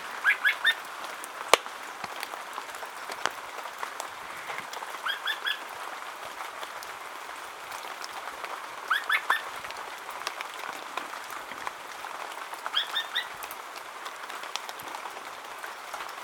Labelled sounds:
Blackish Tapaculo (Scytalopus latrans)
- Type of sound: call